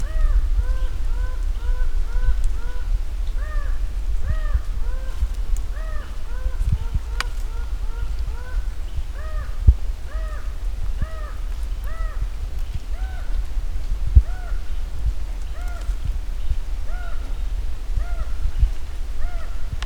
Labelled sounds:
Laughing Falcon (Herpetotheres cachinnans)
- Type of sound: song
- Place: Marliéria, Minas Gerais, Brazil
- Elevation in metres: 550
- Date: 2016-07-30 11:00